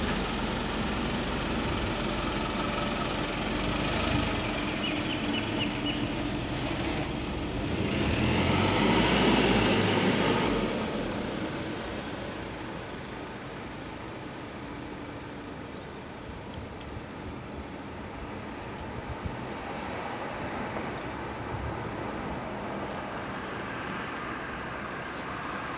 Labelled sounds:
Common Myna (Acridotheres tristis)